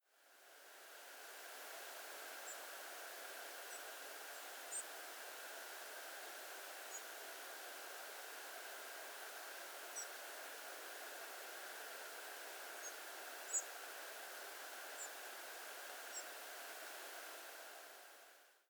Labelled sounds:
European Robin (Erithacus rubecula)
- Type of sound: flight call
- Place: Tychy Hetmańska (near Tychy), Tychy, śląskie, Poland
- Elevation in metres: 260
- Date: 2019-09-23 23:40